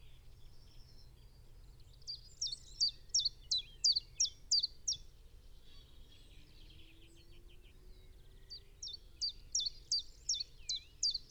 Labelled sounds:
Common Chiffchaff (Phylloscopus collybita)
- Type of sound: song